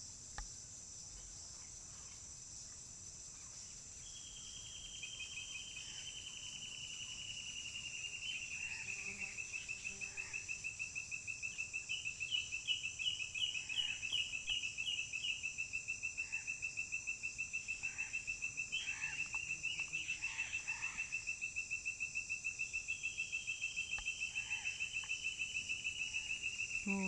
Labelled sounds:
Bamboo Antshrike (Cymbilaimus sanctaemariae)
- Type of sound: song